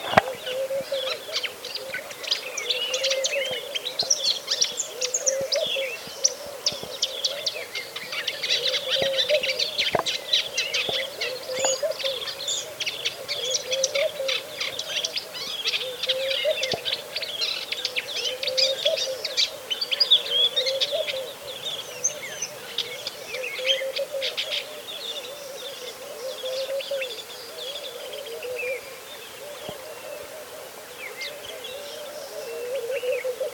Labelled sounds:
Icterine Warbler (Hippolais icterina)
- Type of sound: song
- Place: Moqhaka Local Municipality, Northern Free State, Free State, South Africa
- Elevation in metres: 1300
- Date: 2021-03-05 06:30
- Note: Calling from thick bush along steep hillside